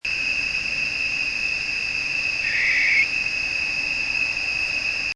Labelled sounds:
American Barn Owl (Tyto furcata)
- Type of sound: flight call
- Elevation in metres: 311
- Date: 2012-08-01 23:54